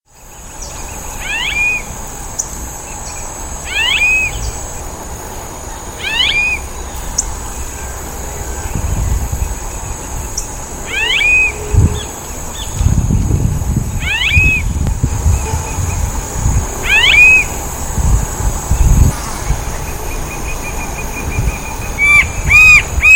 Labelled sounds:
Rufous-capped Antshrike (Thamnophilus ruficapillus)
- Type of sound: call, song
- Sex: male
- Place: Laguna del Diario, Maldonado, Uruguay
- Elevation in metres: 5
- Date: 2013-04-20 09:00
- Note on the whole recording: Male perched on small tree near the lagoon and call and singing after play-back